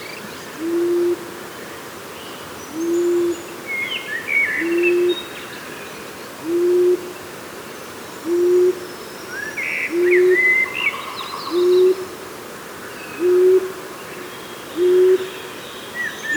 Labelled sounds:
Brush Bronzewing (Phaps elegans)
- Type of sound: song
- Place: Latrobe, Latrobe Council, Tasmania, Australia
- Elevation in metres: 10
- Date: 2019-10-16 10:00